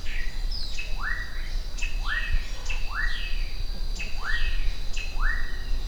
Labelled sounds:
Melodious Blackbird (Dives dives)
- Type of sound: call
- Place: Cristo Rey, Cayo District, Belize
- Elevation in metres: 110
- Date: 2023-04-23 05:40